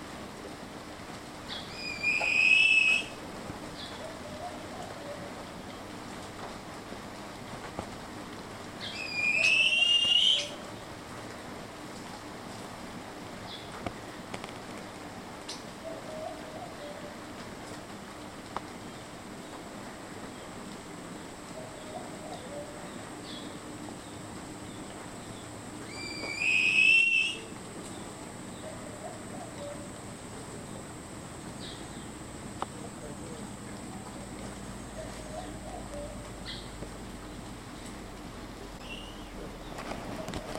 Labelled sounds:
Southern Cassowary (Casuarius casuarius)
- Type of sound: alarm call